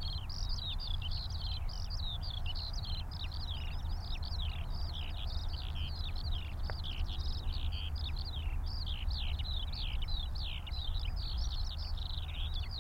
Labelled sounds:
Eurasian Skylark (Alauda arvensis)
- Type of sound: song